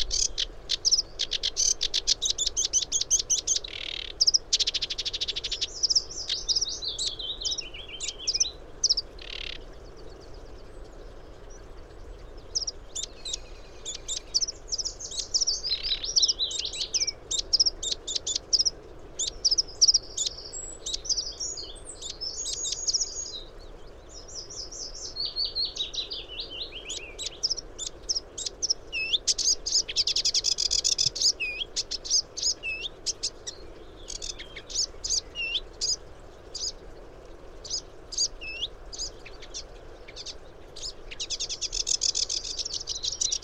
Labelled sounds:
Sedge Warbler (Acrocephalus schoenobaenus)
- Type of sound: song